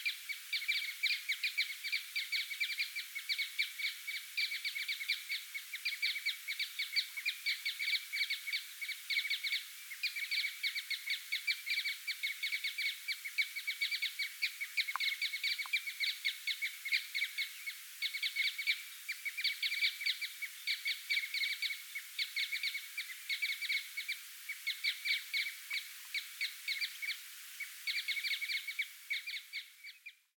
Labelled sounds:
Red Crossbill (Loxia curvirostra)